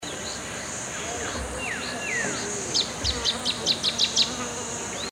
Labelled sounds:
Social Flycatcher (Myiozetetes similis)
- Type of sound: call, song, call/song
- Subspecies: similis
- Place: Pastaza: Kapawi area, left bank Río Pastaza, Ecuador
- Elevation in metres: 210
- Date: 1996-10-25 07:40